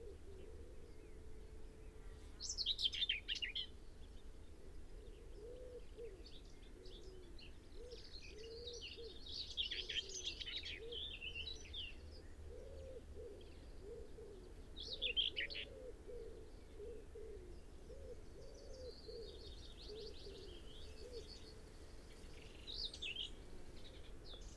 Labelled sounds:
Common Whitethroat (Curruca communis)
- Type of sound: song